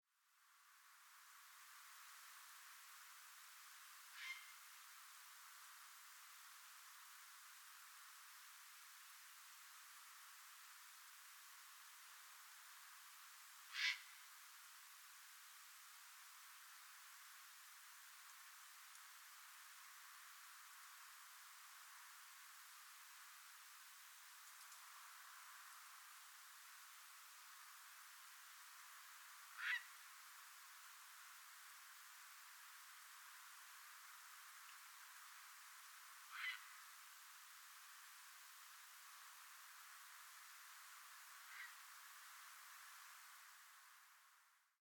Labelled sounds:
Grey Heron (Ardea cinerea)
- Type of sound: flight call
- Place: Middleton, Manchester, Greater Manchester, England, United Kingdom
- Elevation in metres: 90
- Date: 2021-10-18 04:30
- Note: Recorded using TASCAM DR-05 using external mic and parabolic Dish. Fade-in and Fade-out added. High Pass filter of 12db applied below 1500KHz to reduce street noise. Bird migrating locally between roost site and feeding site